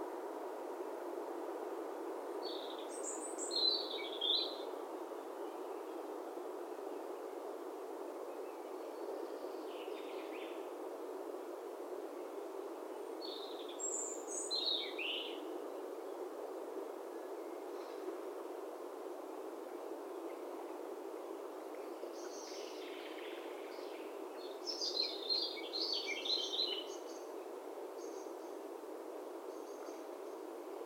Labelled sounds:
European Robin (Erithacus rubecula)
- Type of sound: song